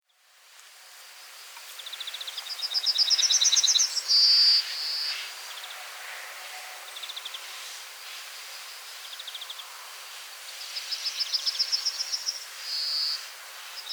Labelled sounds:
Yellowhammer (Emberiza citrinella)
- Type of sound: song
- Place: Naturpark Stromberg-Heuchelberg, Baden-Württemberg, Germany
- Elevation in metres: 220
- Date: 2014-06-20
- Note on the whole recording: Dialect XB (sometimes X very faint or missing). At 1:12 changing to XBBe with faint x, and back to XB at 1:41. Early evening. Farmland with some bushes and trees